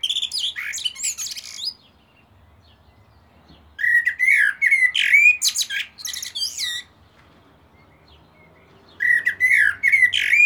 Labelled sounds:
Common Blackbird (Turdus merula)
- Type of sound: song